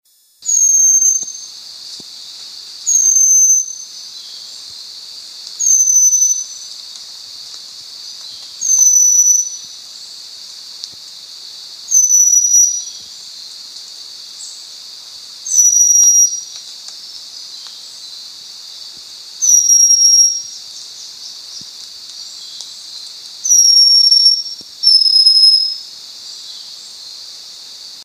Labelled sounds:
Southern Nightingale-Wren (Microcerculus marginatus)
- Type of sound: song
- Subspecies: luscinia
- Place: Entrada al sendero al río Java, Estación Biológica Las Cruces, San Vito de Coto Brus, Puntarenas, Costa Rica
- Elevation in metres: 1200
- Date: 2008-11-28 08:00
- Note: It was a monotonous whistle, bird wasn´t observed